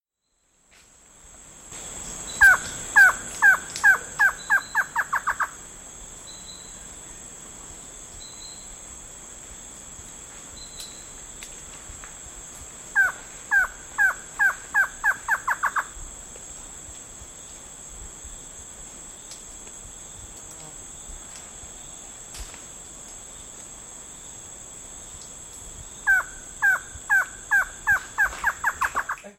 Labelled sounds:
Northern Slaty Antshrike (Thamnophilus punctatus)
- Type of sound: song
- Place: Rio Grande forest reserve, Bolívar, Venezuela
- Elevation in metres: 160
- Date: 2012-10-12 00:00